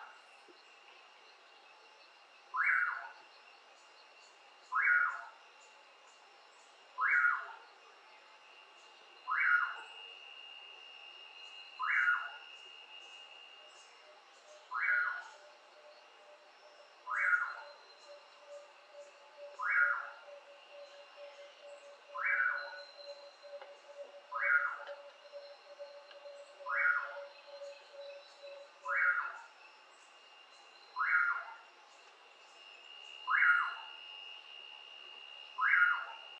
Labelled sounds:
Tawny-bellied Screech Owl (Megascops watsonii)
- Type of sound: song